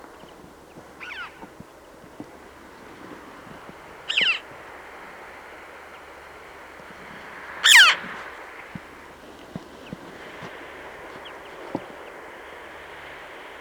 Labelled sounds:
Red-billed Chough (Pyrrhocorax pyrrhocorax)
- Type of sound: flight call
- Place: Armorique Natural Regional Park (near Ouessant), Finistère, Bretagne, France
- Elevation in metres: 30
- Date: 2018-11-02 09:00